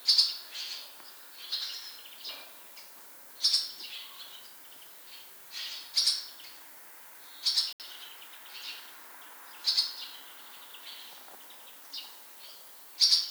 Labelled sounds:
Barn Swallow (Hirundo rustica)